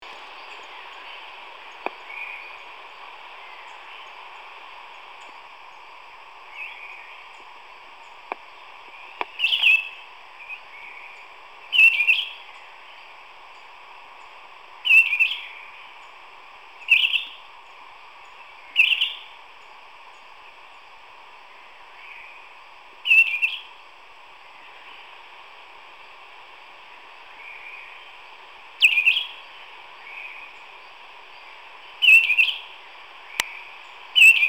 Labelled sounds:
Brown Bullfinch (Pyrrhula nipalensis)
- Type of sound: song
- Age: adult
- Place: Kanpetlet, Mindat, Chin State, Myanmar
- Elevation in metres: 2500
- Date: 1998-03-02 16:00